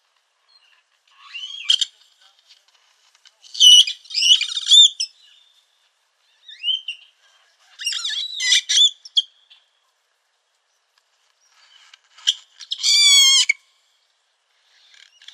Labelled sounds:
Great-tailed Grackle (Quiscalus mexicanus)